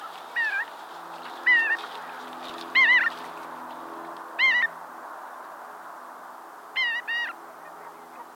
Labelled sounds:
Willet (Tringa semipalmata)
- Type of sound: flight call
- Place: Boulder Reservoir (near Boulder), Boulder County, CO, United States
- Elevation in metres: 1600
- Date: 2017-04-20 09:12
- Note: This is the call of a Western Willet flushing from the north shore beach at Boulder Reservoir